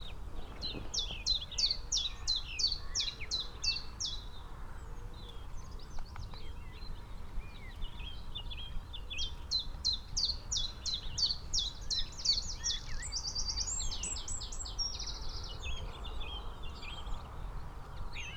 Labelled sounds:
Common Chiffchaff (Phylloscopus collybita)
- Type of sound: song
- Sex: male
- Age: adult
- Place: Ryedale District (near West Lutton), North Yorkshire, England, United Kingdom
- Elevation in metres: 80
- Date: 2023-04-09 08:02